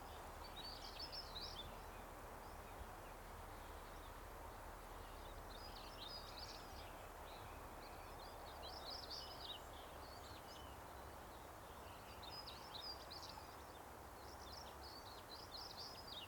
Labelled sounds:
European Stonechat (Saxicola rubicola)
- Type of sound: song